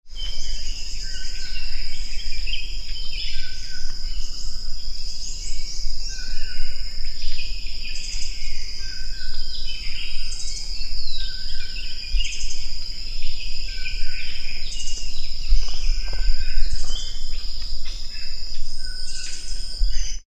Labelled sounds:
Moustached Hawk-Cuckoo (Hierococcyx vagans)
- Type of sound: song
- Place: Mile 57 A transect, Tenasserim, Myanmar
- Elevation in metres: 190
- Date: 2006-10-17 08:19